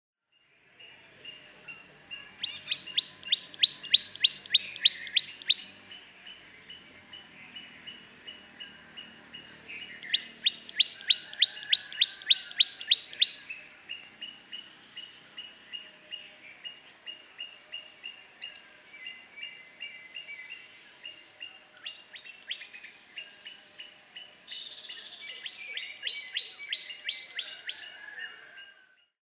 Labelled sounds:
Common Tailorbird (Orthotomus sutorius)
- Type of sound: song
- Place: Kitulgala village area, Sri Lanka
- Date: 2016-03-22 6:00